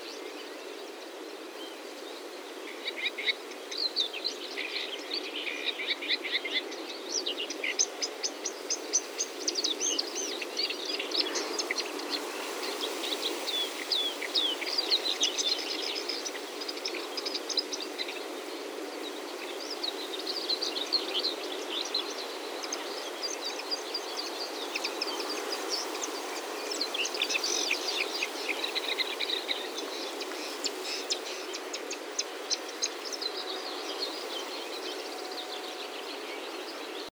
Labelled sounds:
Marsh Warbler (Acrocephalus palustris)